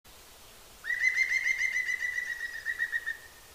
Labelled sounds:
Iberian Green Woodpecker (Picus sharpei)
- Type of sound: song
- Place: embalse del gergal, sevilla, andalucía, Spain
- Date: 2016-03-14